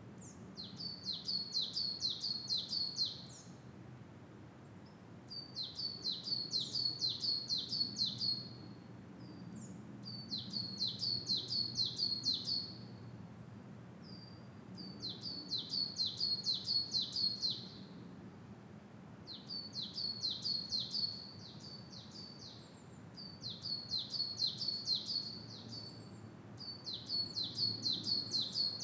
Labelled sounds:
Coal Tit (Periparus ater)
- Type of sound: song